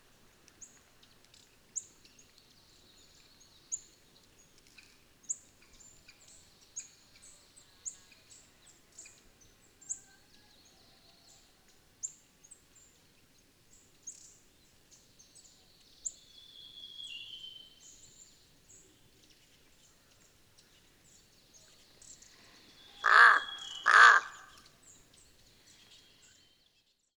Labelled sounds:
Large-billed Crow (Corvus macrorhynchos)